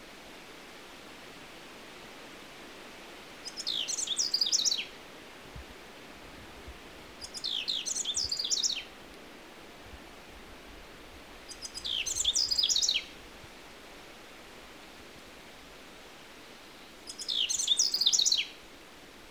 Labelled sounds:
House Wren (Troglodytes aedon)
- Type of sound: song